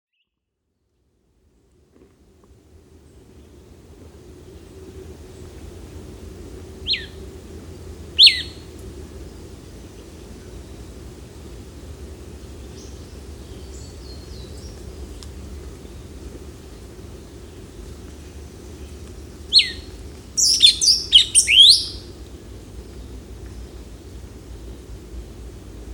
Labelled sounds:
Yellow-legged Thrush (Turdus flavipes)
- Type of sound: song
- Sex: male, uncertain
- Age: adult
- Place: Rua das Amoreiras, Reserva Florestal Morro Grande, São Lourenço da Serra, São Paulo, Brazil
- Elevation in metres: 1000
- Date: 2020-09-24 07:07
- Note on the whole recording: Behavior: bird singing at midstory (~ 3.5 m height). Habitat: secondary forest. Recorded with cell phone and homemade parabolic